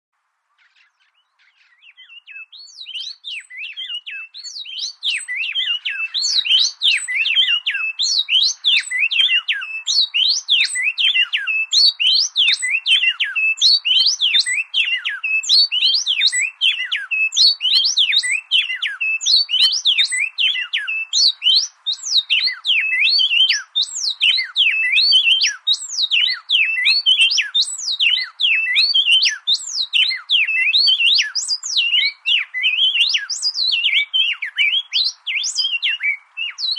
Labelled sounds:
Inca Wren (Pheugopedius eisenmanni)
- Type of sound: song
- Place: Machu Picchu, Cuzco, Peru
- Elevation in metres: 2500
- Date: 2007-03-05 07:00
- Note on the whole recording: This is a chorus from 3 birds given after playback. Recorded from Sungate trail ~100m above the citadel